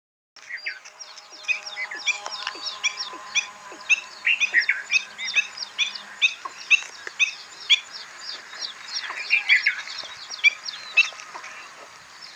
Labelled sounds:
Black-winged Stilt (Himantopus himantopus)
- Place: Virar, Thane, Maharashtra, India
- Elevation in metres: 0
- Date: 2021-07-01 16:30